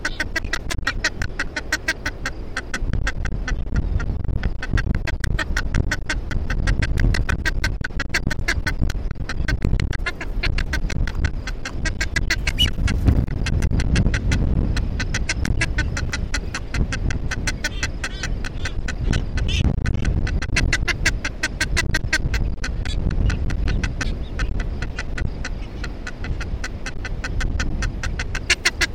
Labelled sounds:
Masked Booby (Sula dactylatra)
- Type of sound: begging call, call
- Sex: female, male
- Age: juvenile
- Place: Tromelin Island, France
- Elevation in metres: 10
- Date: 2013-04-24 10:00
- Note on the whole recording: Calls of adults with persistent begging calls of a juvenile